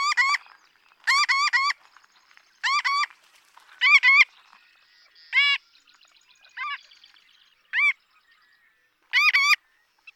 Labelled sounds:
Marbled Godwit (Limosa fedoa)
- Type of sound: call